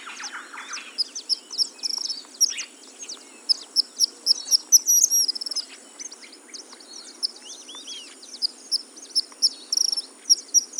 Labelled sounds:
White-throated Kingbird (Tyrannus albogularis)